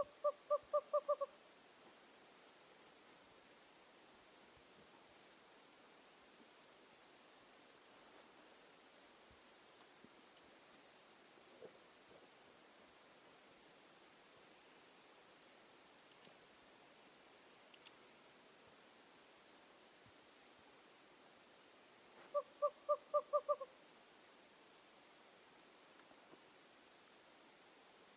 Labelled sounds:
Western Screech Owl (Megascops kennicottii)
- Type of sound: song